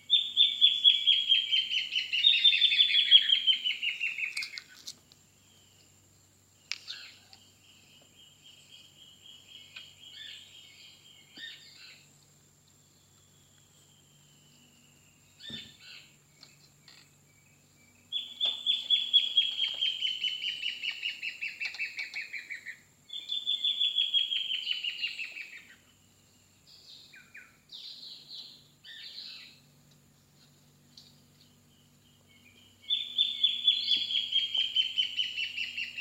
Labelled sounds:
Ash-breasted Antbird (Myrmoborus lugubris)
- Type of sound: song